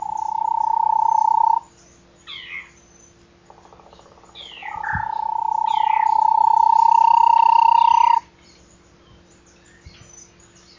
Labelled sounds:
Bahia Tapaculo (Eleoscytalopus psychopompus)
- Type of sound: song